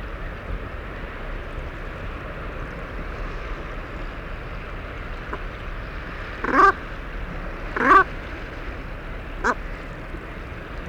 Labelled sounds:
Brant Goose (Branta bernicla)
- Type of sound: call